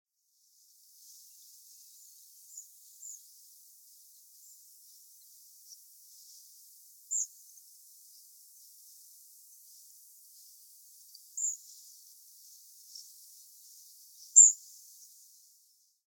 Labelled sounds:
Olive-backed Pipit (Anthus hodgsoni)
- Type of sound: flight call
- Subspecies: hodgsoni
- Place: Xingyuan Lake Park, Shanghai, China
- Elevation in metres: 0
- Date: 2022-01-03 15:00
- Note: Rode VideoMic NTG